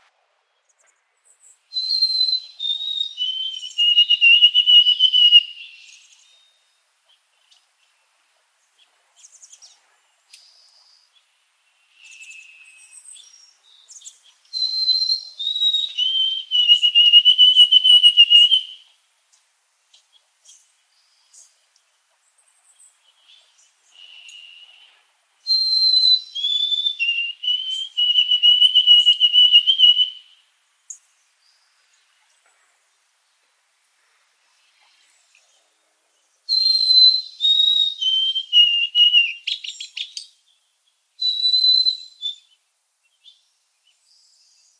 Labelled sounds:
White-throated Sparrow (Zonotrichia albicollis)
- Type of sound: song
- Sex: male
- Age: adult
- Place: Seattle, King County, Washington, United States
- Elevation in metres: 90
- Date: 2022-04-07 17:04
- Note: Had to do a lot of post on this one, it's a noisy area. The call is intact, but I did remove some of the phrases that were totally obliterated by cars driving up and down the street. Habitat was front yard feeder with lots of low brushy cover for the bird